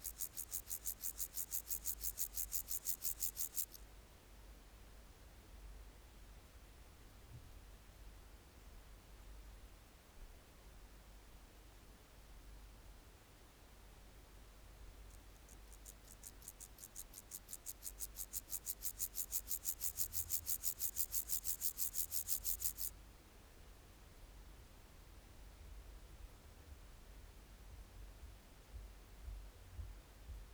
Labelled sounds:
Reissinger's Grasshopper (Chorthippus reissingeri)
- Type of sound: calling song